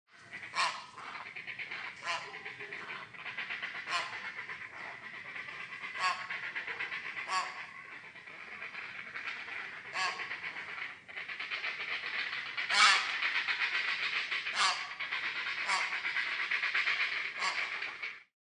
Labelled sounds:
Grey Heron (Ardea cinerea)
- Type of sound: call
- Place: Großderschau, Brandenburg, Germany
- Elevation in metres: 25
- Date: 2009-06-08 21:10
- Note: In a colony - I suppose warning calls from an adult who noticed me. Begging calls of young in addition